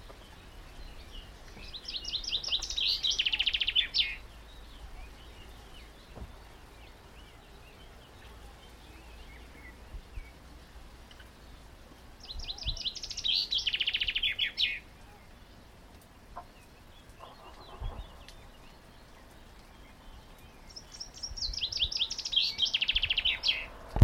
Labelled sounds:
Common Chaffinch (Fringilla coelebs)
- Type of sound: song